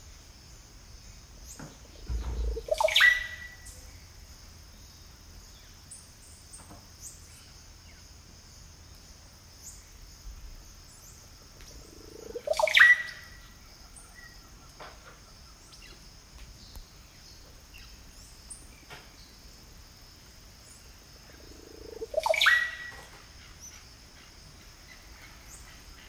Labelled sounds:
Russet-backed Oropendola (Psarocolius angustifrons)